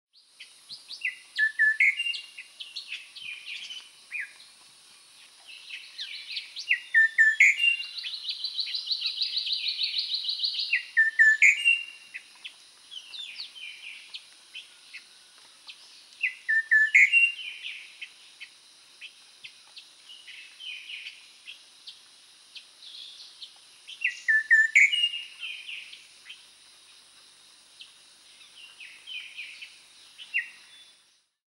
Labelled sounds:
Lesser Racket-tailed Drongo (Dicrurus remifer)
- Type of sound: song
- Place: Telecom loop. Fraser's Hill (Bukit Fraser), Pahang, Malaysia
- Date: 2014-05-25 08:30